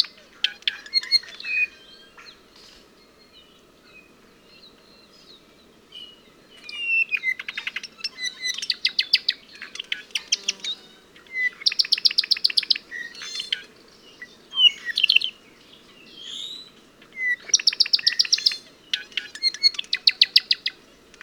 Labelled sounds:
Apapane (Himatione sanguinea)